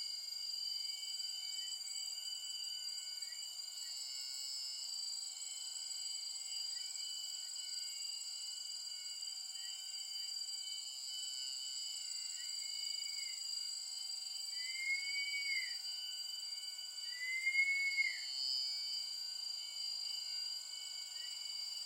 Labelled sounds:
Crested Partridge (Rollulus rouloul)
- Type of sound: call